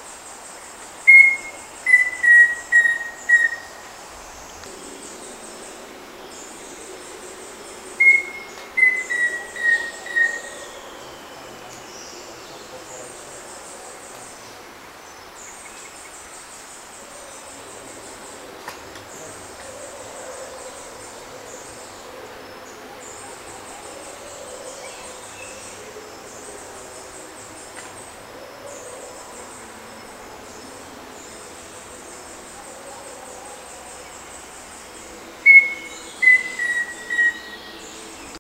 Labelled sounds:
Black-faced Antthrush (Formicarius analis)
- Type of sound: song